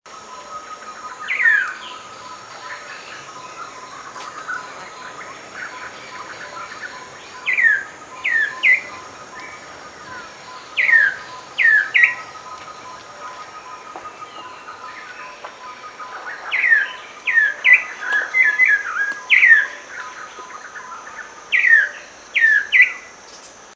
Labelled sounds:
Red-capped Robin-Chat (Cossypha natalensis)
- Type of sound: song
- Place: Kibale Forest National Park, Bunyoro, Uganda
- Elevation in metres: 1300
- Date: 2012-08-30 12:00
- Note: Responded to playback of XC113259